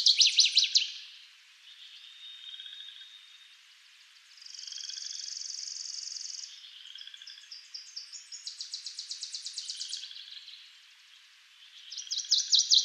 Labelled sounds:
Northern Waterthrush (Parkesia noveboracensis)
- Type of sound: song